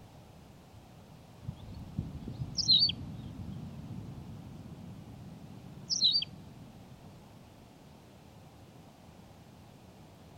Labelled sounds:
Tawny Pipit (Anthus campestris)
- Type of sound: song